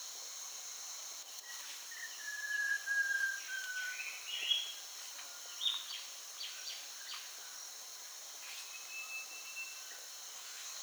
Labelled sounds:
Red-tailed Bristlebill (Bleda syndactylus)
- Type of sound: song